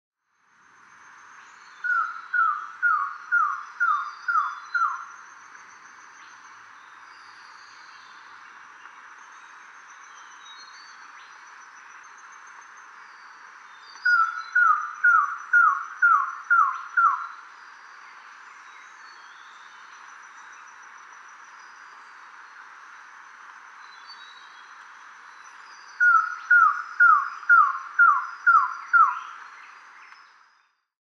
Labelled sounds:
Red-headed Trogon (Harpactes erythrocephalus)
- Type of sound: song
- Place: Base of Old road to Fraser's Hill. The Gap, Pahang, Malaysia
- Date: 2014-05-27 07:30